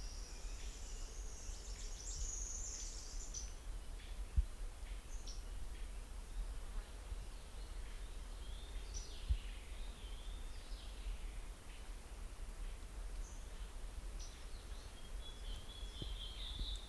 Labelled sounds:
Pale-mandibled Aracari (Pteroglossus erythropygius)
- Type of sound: call